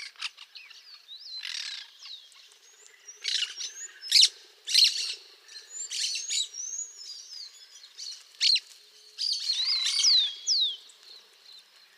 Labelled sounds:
Cliff Parakeet (Myiopsitta luchsi)
- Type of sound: call